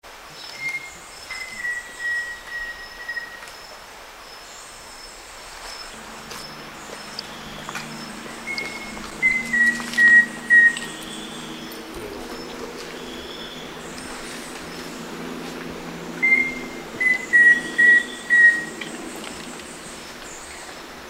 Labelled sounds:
Black-faced Antthrush (Formicarius analis)
- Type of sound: song
- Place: Carara National Park, Puntarenas Province, Costa Rica
- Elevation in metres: 20
- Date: 2014-01-19 09:30